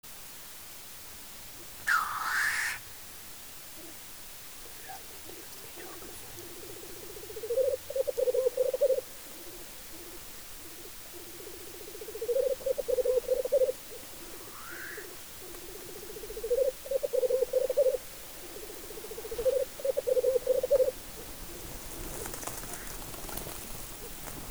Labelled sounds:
Black Grouse (Lyrurus tetrix)
- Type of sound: song
- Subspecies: tetrix
- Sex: male
- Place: Kiknursky District, Kirovskaya oblast, Russian Federation
- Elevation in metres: 140
- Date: 2014-10-26 08:30